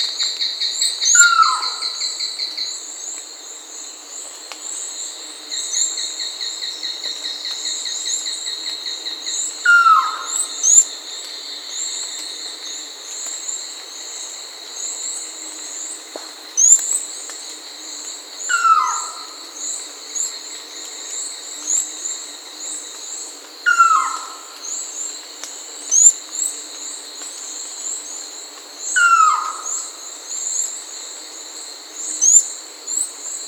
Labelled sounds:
Red-breasted Coua (Coua serriana)
- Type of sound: song